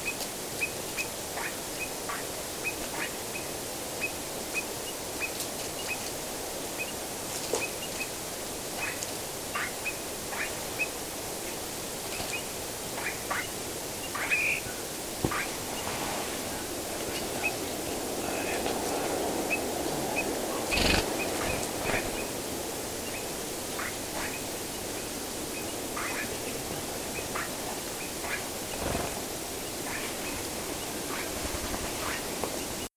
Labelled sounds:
Siberian Jay (Perisoreus infaustus)
- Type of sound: call